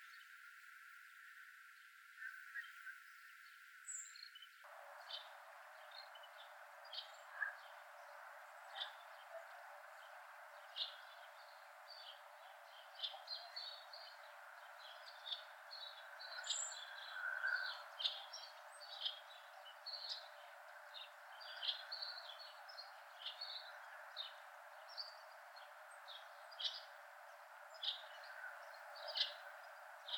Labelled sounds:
Eurasian Tree Sparrow (Passer montanus)
- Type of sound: song